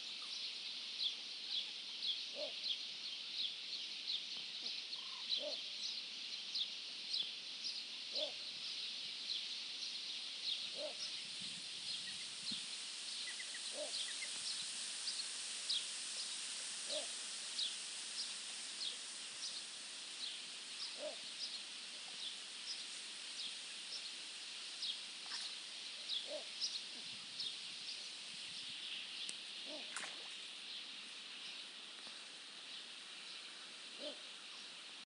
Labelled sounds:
Little Bittern (Ixobrychus minutus)
- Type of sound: call